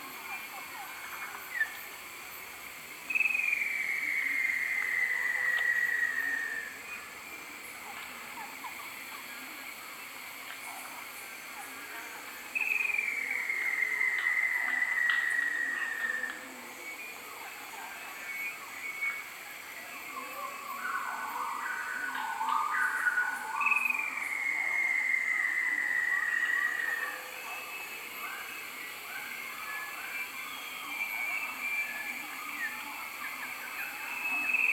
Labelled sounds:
Red-breasted Paradise Kingfisher (Tanysiptera nympha)
- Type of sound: song